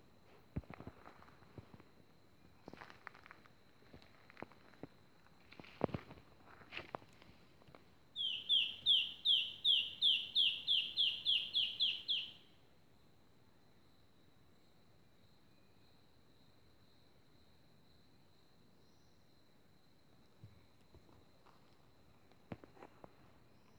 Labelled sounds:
Bare-crowned Antbird (Gymnocichla nudiceps)
- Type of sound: song